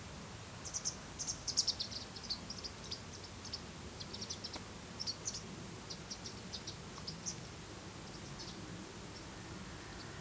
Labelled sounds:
White Wagtail (Motacilla alba)
- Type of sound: call, flight call
- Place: Suedsee, Laupheim, Biberach, Tübingen, Baden-Württemberg, Germany
- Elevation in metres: 500
- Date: 2023-09-18 19:00